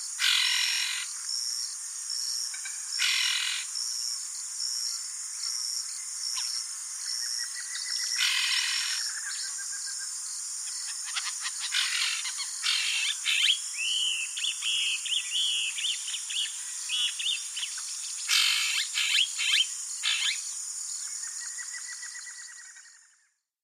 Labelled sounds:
Black-capped Donacobius (Donacobius atricapilla)
- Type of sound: call